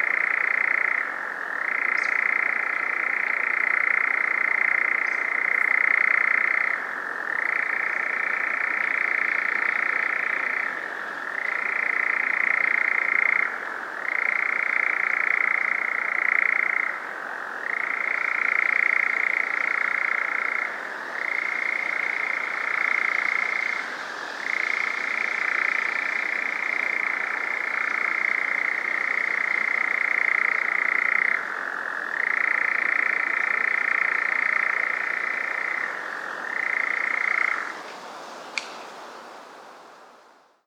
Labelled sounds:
European Nightjar (Caprimulgus europaeus)
- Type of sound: song